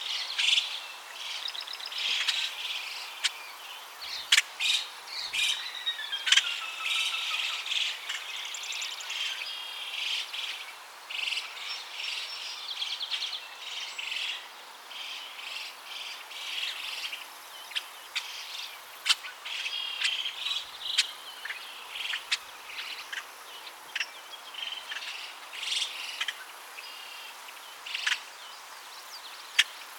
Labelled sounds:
Yellow-headed Blackbird (Xanthocephalus xanthocephalus)
- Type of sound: call